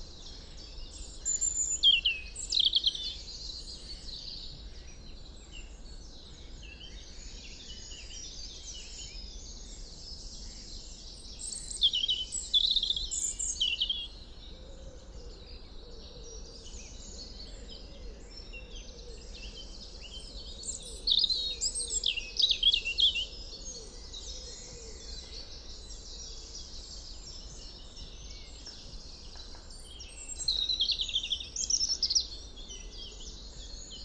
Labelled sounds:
European Robin (Erithacus rubecula)
- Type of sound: song